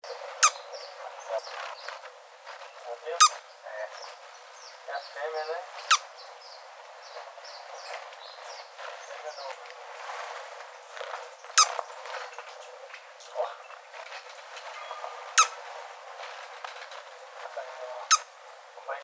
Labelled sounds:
Buff-winged Starfrontlet (Coeligena lutetiae)
- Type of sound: call
- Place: Reserva Yanacocha, Volcan Pichincha, Pichincha, Ecuador
- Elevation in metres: 3500
- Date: 2014-07-02 07:30